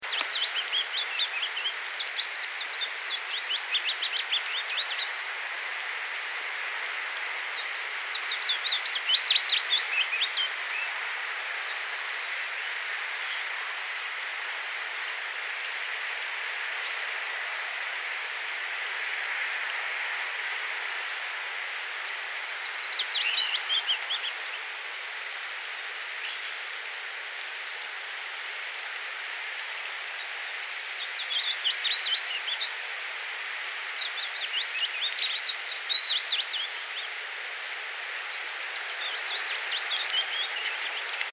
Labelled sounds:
Willow Warbler (Phylloscopus trochilus)
- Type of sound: subsong
- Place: Danderyd Municipality, Stockholms län, Sweden
- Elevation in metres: 10
- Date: 2022-08-20 06:05